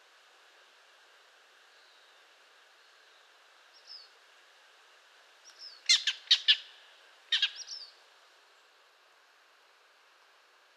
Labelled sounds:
Eared Quetzal (Euptilotis neoxenus)